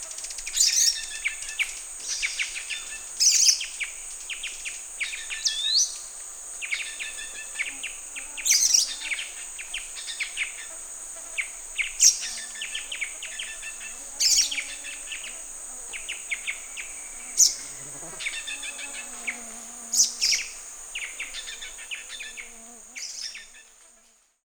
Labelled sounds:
Yellow-bellied Dacnis (Dacnis flaviventer)
- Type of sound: chamado